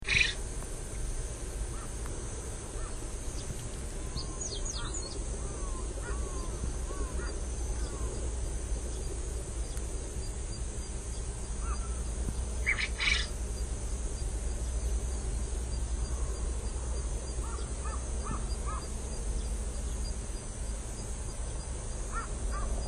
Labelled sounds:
Japanese Quail (Coturnix japonica)
- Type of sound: song
- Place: Inashiki-shi, Ibaraki-ken, Japan
- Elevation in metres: 5
- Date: 2010-08-01 10:00